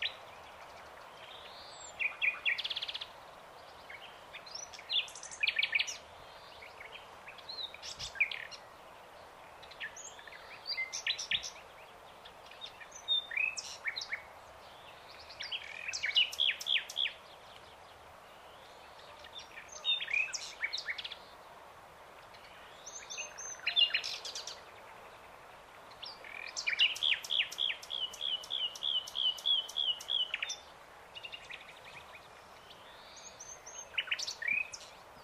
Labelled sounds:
Common Nightingale (Luscinia megarhynchos)
- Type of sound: song